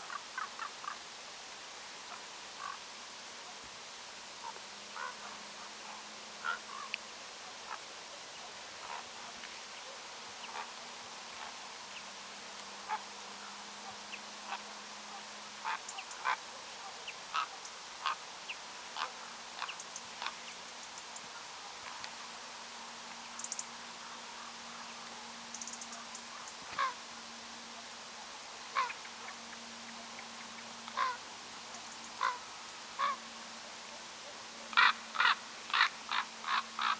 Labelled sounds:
Northern Raven (Corvus corax)